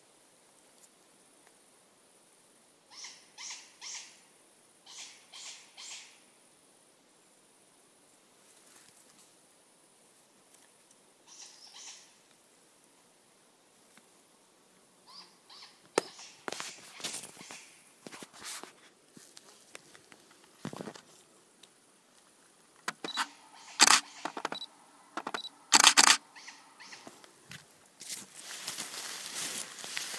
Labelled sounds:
Great Grey Owl (Strix nebulosa)
- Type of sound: begging call